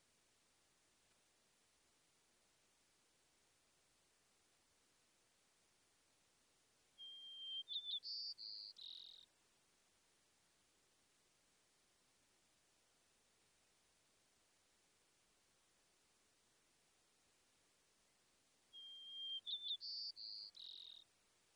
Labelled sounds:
White-crowned Sparrow (Zonotrichia leucophrys)
- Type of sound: song